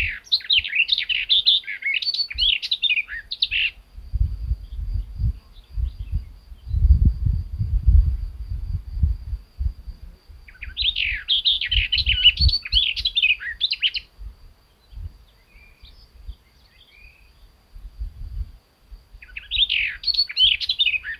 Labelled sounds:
Barred Warbler (Curruca nisoria)
- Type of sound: song